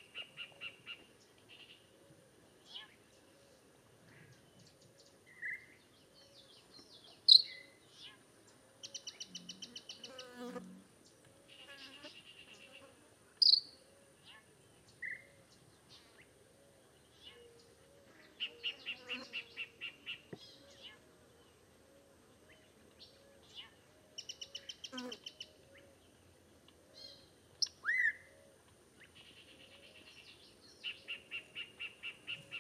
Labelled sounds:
Yellow-breasted Chat (Icteria virens)
- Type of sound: song